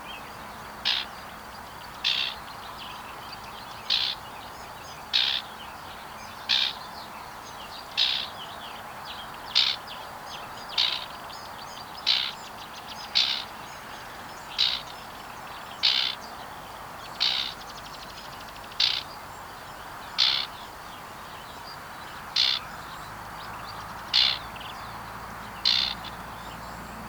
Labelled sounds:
Marsh Warbler (Acrocephalus palustris)
- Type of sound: call